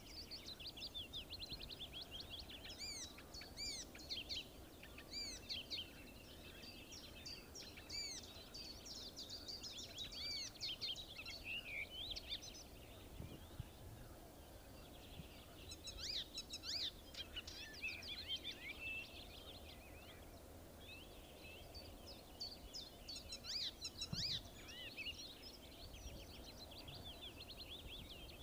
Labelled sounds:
Marsh Warbler (Acrocephalus palustris)
- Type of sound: song